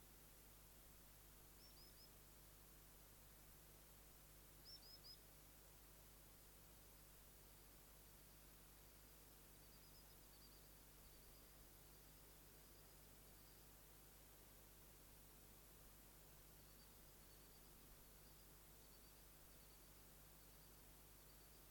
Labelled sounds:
Common Sandpiper (Actitis hypoleucos)
- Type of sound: call, nocturnal flight call
- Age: adult
- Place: Rùm, Highland Council, Scotland, United Kingdom
- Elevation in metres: 10
- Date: 2021-04-25 02:20